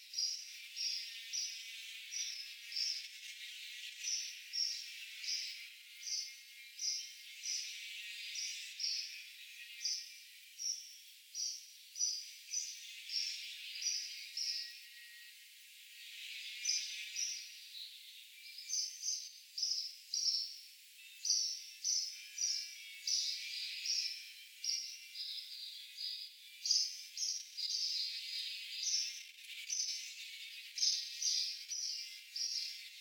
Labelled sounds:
House Sparrow (Passer domesticus)